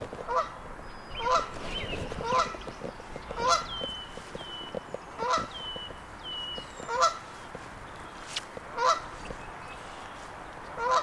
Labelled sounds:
Canada Goose (Branta canadensis)
- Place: City Of Niagara Falls (near Niagara Falls), Regional Municipality of Niagara, Ontario, Canada
- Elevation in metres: 170
- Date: 2023-05-02 10:00
- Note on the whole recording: Recorded with my ZOOM H5 Handy Recorder and High Pass Filter applied with Audacity Sitting in the water and I think it is an alarm call. We can also hear the Red-winged Blackbird